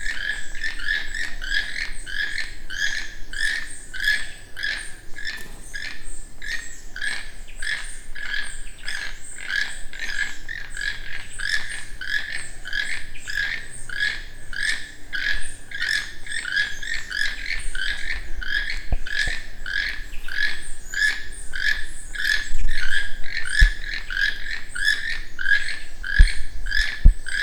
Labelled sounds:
Keel-billed Toucan (Ramphastos sulfuratus)
- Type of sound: song